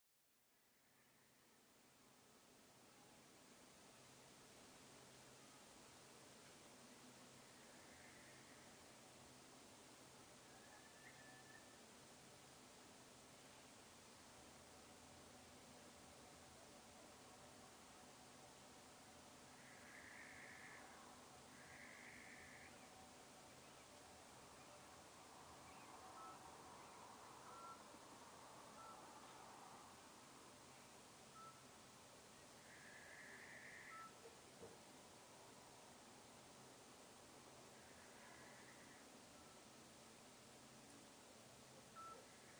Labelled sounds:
Western Barn Owl (Tyto alba)
- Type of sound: call
- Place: Sant'Egidio alla Vibrata, TE, Italy
- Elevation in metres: 240
- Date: 2020-04-09 00:30
- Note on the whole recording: Night recording, Scops owl and Little owl recorded several times during the same session (about 4 hours), this unknown call was caught thirty minutes past midnight only. It starts softly, then raises after 2 minutes and then fades off near the end. Probably some kind of nocturnal raptor, but I wasn't able to find a good match on XC